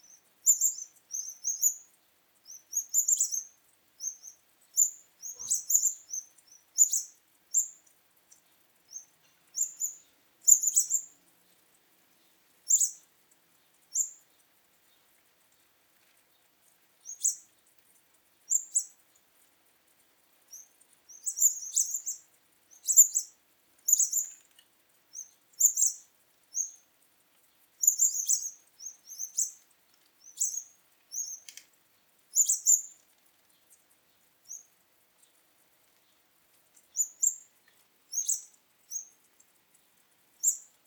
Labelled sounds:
New Holland Honeyeater (Phylidonyris novaehollandiae)
- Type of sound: call